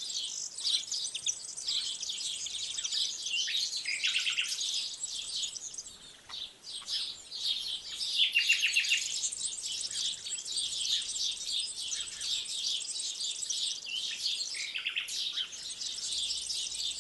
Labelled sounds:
House Sparrow (Passer domesticus)